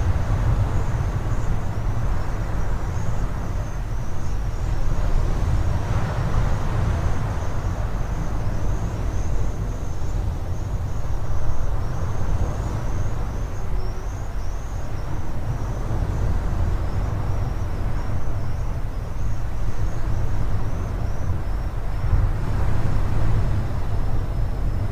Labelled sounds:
White-rumped Swift (Apus caffer)